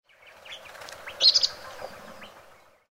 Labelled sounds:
Arabian Golden-winged Grosbeak (Rhynchostruthus percivali)
- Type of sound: call
- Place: Ayn Hamran, Dhofar, Oman
- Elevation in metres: 90
- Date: 2014-01-07 08:24